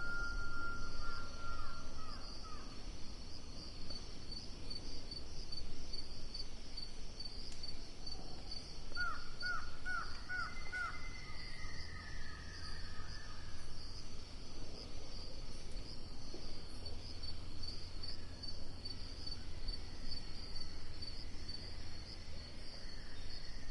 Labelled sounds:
Brazilian Tinamou (Crypturellus strigulosus)
- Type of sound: song